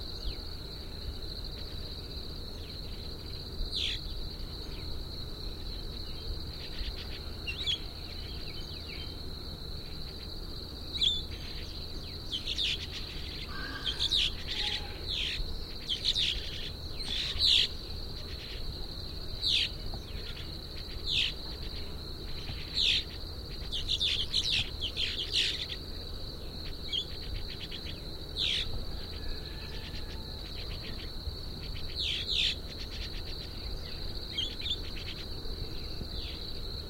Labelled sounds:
Red-billed Starling (Spodiopsar sericeus)
- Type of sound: call